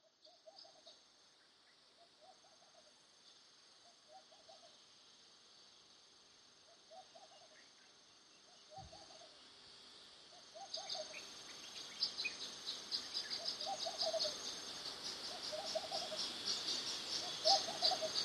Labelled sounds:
Laughing Dove (Spilopelia senegalensis)
- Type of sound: call, song
- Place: Bhusawal, Jalgaon, Maharashtra, India
- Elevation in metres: 200
- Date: 2016-09-28